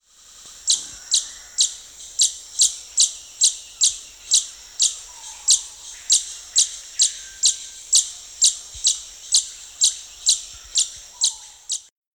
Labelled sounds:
Long-tailed Hermit (Phaethornis superciliosus)
- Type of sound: song
- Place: BDFFP, Amazonas state, Brazil
- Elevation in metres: 110